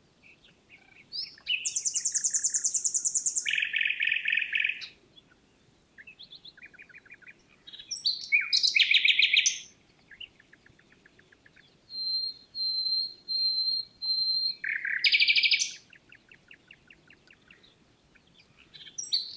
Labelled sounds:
Common Nightingale (Luscinia megarhynchos)
- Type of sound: song